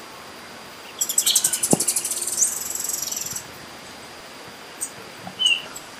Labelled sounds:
Hooded Tanager (Nemosia pileata)
- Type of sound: song
- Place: Santa Rita do Novo Destino, Goiás, Chácara Jayrson, Brazil
- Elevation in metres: 500
- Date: 2021-09-01 7:10